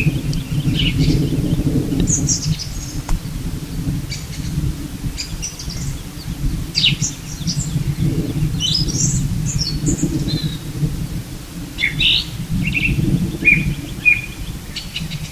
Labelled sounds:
Song Thrush (Turdus philomelos)
- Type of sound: song